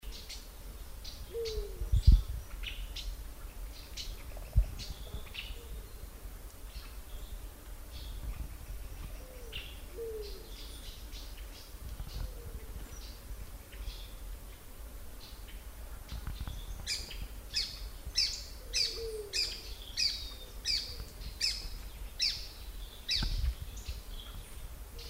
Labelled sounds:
Ochre-bellied Dove (Leptotila ochraceiventris)
- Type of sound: call
- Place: Parque Nacional Cerros de Amotape-Tumbes, Peru
- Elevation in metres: 600